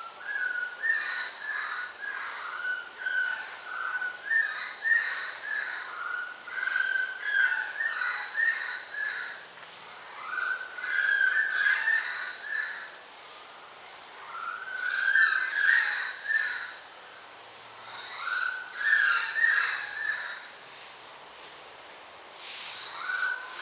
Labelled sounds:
Stork-billed Kingfisher (Pelargopsis capensis)
- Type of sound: song